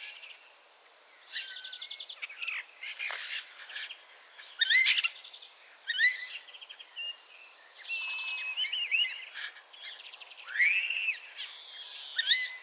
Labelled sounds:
Common Starling (Sturnus vulgaris)